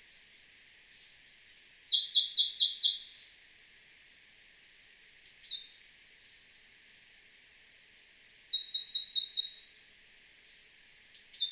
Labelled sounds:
Claudia's Leaf Warbler (Phylloscopus claudiae)
- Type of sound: song